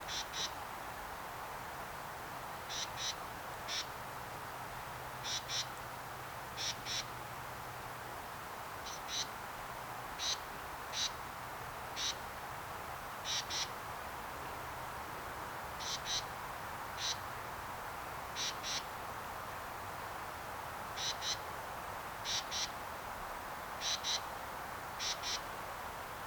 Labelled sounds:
Carolina Wren (Thryothorus ludovicianus)
- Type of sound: call
- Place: Valley Forge National Historical Park, Montgomery County, Pennsylvania, United States
- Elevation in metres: 60
- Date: 2017-01-14 15:22